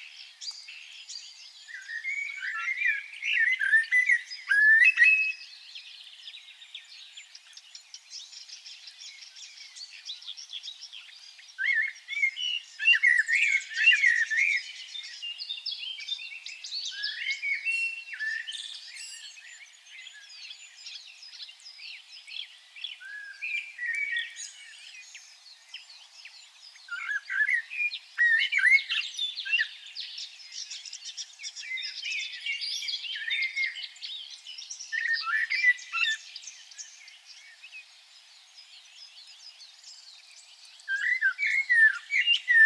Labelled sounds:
Common Blackbird (Turdus merula)
- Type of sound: song